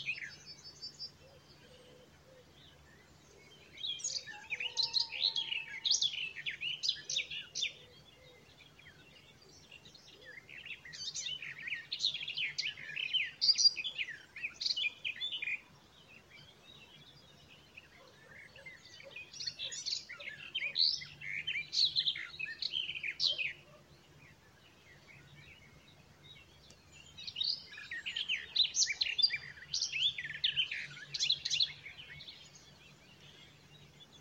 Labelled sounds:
Garden Warbler (Sylvia borin)
- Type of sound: song